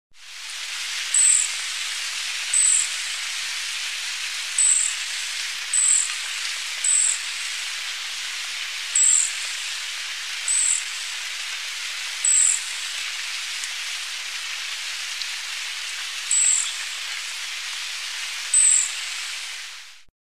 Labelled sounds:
Velvet-purple Coronet (Boissonneaua jardini)
- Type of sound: song
- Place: Pichincha: Mindo area, Ecuador
- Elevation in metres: 1400